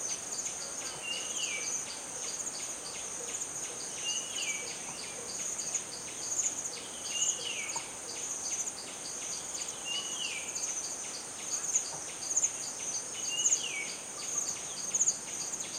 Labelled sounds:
Puff-throated Babbler (Pellorneum ruficeps)
- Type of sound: call